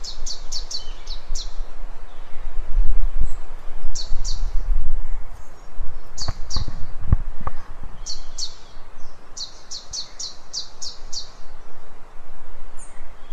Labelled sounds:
Chestnut-capped Warbler (Basileuterus delattrii)
- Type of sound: call